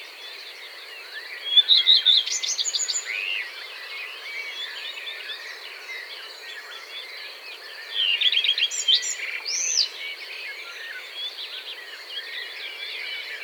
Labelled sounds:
Common Redstart (Phoenicurus phoenicurus)
- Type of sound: song